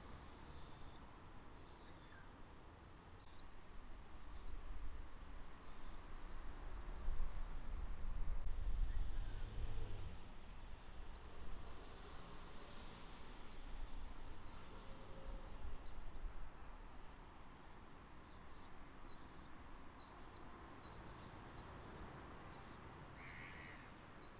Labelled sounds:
Rock Dove (Columba livia)
- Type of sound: begging call